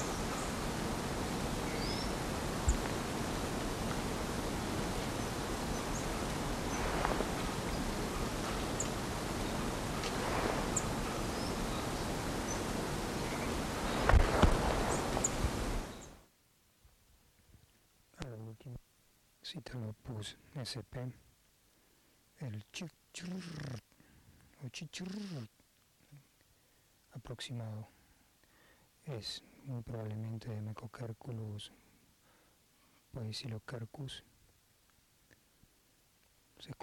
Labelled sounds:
Black-billed Mountain Toucan (Andigena nigrirostris)
- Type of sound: song